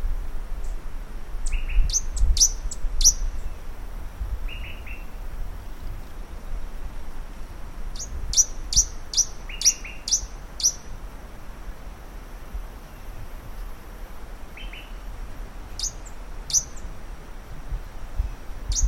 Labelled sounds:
Brown Violetear (Colibri delphinae)
- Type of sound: song?